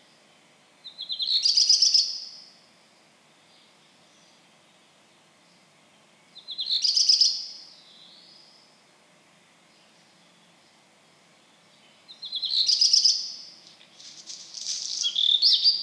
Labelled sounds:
Black Redstart (Phoenicurus ochruros)
- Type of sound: nocturnal flight call